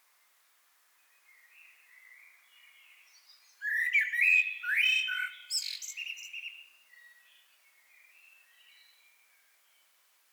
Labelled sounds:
Common Blackbird (Turdus merula)
- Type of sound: dawn song